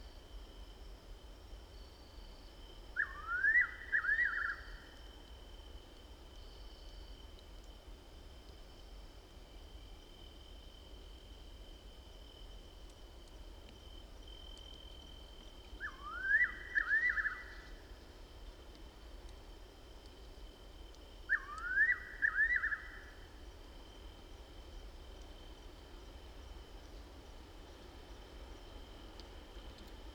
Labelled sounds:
Fiery-necked Nightjar (Caprimulgus pectoralis)
- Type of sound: song